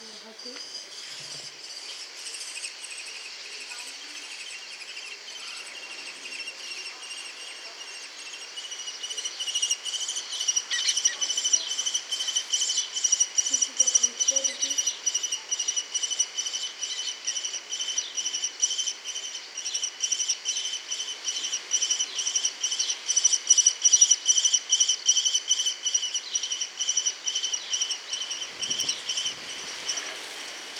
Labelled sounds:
Lesser Kestrel (Falco naumanni)
- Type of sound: begging call, call
- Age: juvenile
- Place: Saint-Pons-de-Mauchiens, Hérault, Occitanie, France
- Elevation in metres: 90
- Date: 2017-07-02 09:00